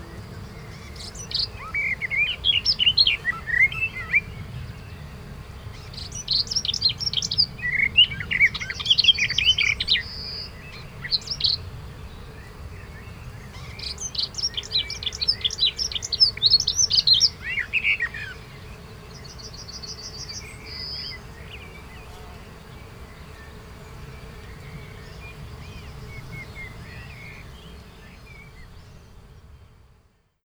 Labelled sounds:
Garden Warbler (Sylvia borin)